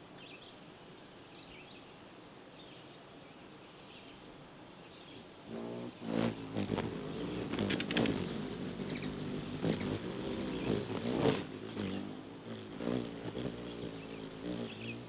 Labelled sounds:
Ruby-throated Hummingbird (Archilochus colubris)